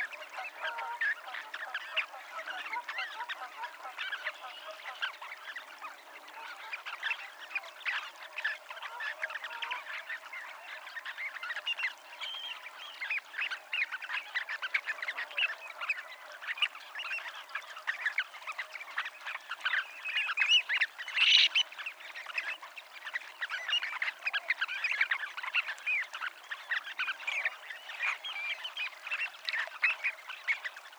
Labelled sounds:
Dunlin (Calidris alpina)
- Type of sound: call